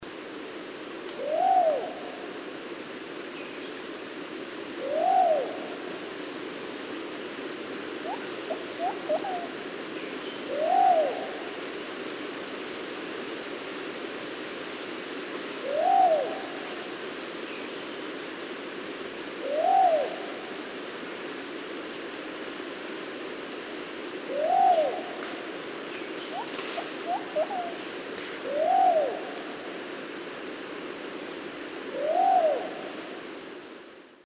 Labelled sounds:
Ruddy Pigeon (Patagioenas subvinacea)
- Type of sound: call
- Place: Caxiuanã Scientific Station, Brazil
- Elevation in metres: 12
- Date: 2005-11-08
- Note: Terra firme forest. After playback of song